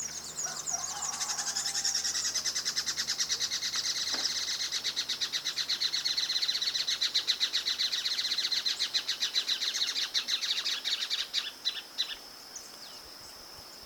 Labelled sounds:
Rufous-fronted Thornbird (Phacellodomus rufifrons)
- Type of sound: song
- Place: Belo Vale, Minas Gerais, Brazil
- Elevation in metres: 800
- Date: 2013-04-23 15:34